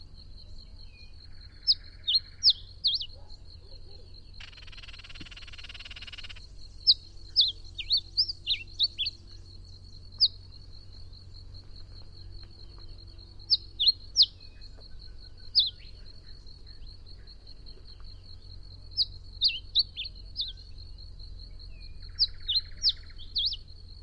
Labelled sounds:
Orange-breasted Bunting (Passerina leclancherii)
- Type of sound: song